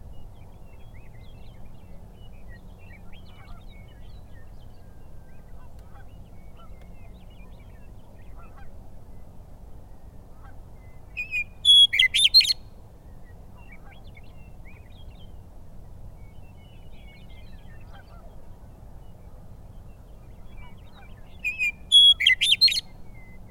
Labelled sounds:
Western Meadowlark (Sturnella neglecta)
- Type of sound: song